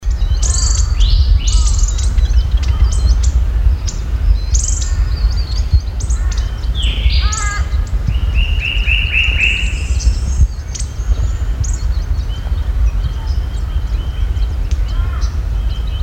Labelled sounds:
Buff-rumped Thornbill (Acanthiza reguloides)
- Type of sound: call, song
- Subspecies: squamata
- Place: Coominglah Forest, North Burnett Regional, Queensland, Australia
- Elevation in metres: 500
- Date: 1998-04-22 09:00